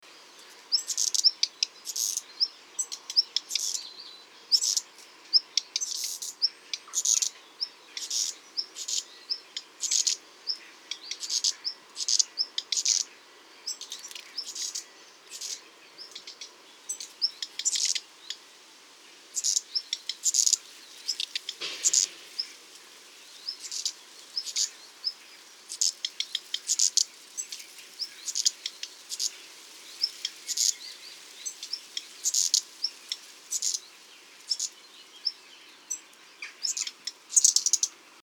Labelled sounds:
Black Redstart (Phoenicurus ochruros)
- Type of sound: begging call, call
- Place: Sashul, Knokke-Heist, West-Vlaanderen, Belgium
- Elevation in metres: 10
- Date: 2020-06-12